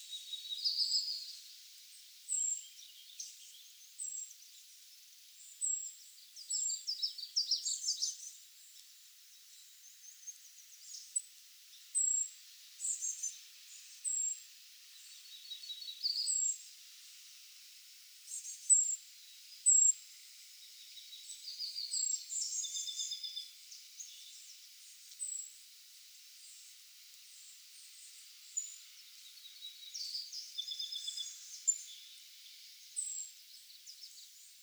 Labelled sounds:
Brown Creeper (Certhia americana)
- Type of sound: call